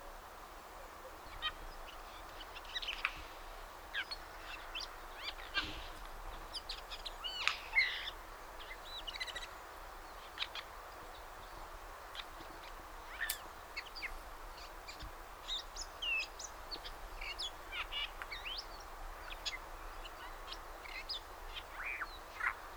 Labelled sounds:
Eurasian Jay (Garrulus glandarius)